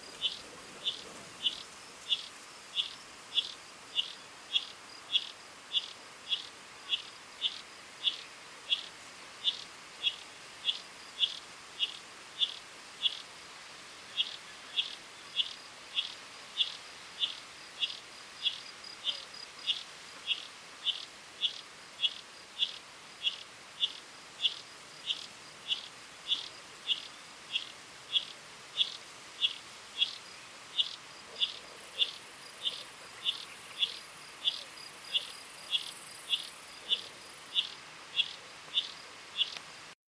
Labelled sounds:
Neddicky (Cisticola fulvicapilla)
- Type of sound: call